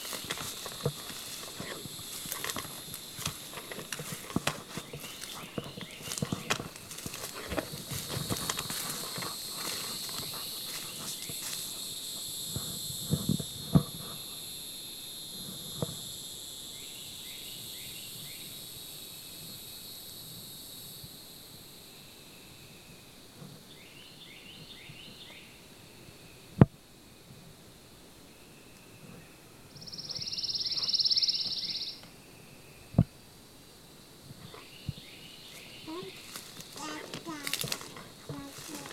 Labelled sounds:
Pine Warbler (Setophaga pinus)
- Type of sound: song